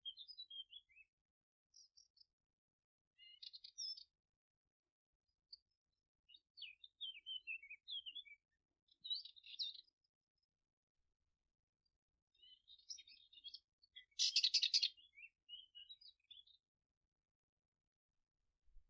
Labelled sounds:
Dartford Warbler (Curruca undata)